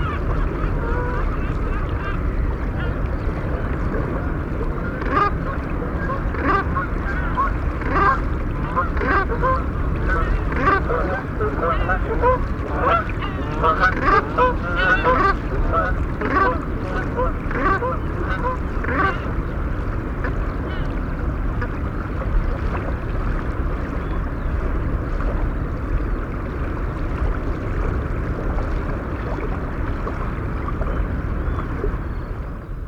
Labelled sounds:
Brant Goose (Branta bernicla)
- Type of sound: call